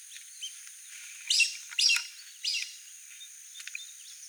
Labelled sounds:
Black-bellied Whistling Duck (Dendrocygna autumnalis)
- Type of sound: alarm call, call
- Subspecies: fulgens
- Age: adult
- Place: Topolobampo, Ahome, Sinaloa, Mexico
- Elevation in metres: 40
- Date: 2020-06-17 07:00